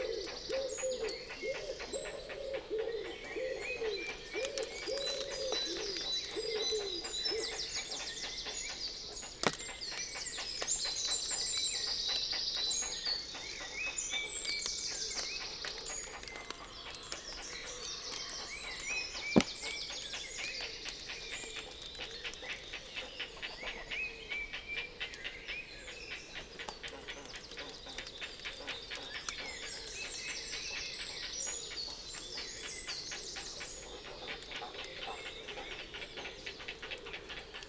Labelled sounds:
Grey Heron (Ardea cinerea)